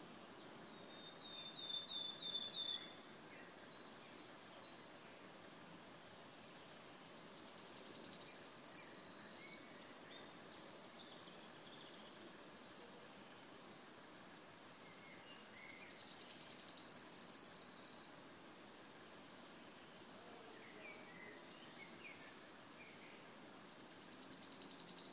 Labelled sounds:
Wood Warbler (Phylloscopus sibilatrix)
- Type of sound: song